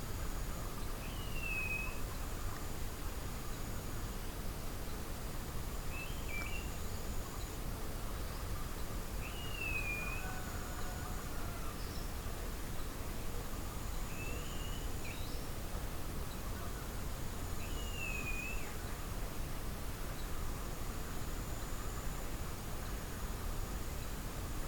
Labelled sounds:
Bassian Thrush (Zoothera lunulata)
- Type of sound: song